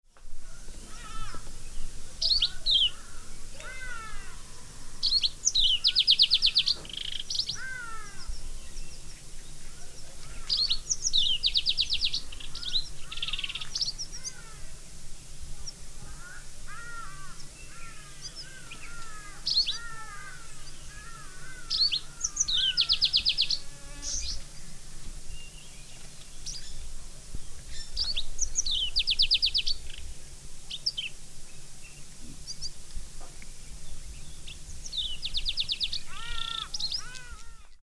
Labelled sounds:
Streaky-headed Seedeater (Crithagra gularis)
- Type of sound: call, song
- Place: Eweni, Champagne Castle, Drakensberg, KwaZulu-Natal, South Africa
- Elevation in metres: 1500
- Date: 2015-11-23 17:30
- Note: Pair of birds exploring low scrub on hillside in late afternoon. One bird (presumably the male) singing every so often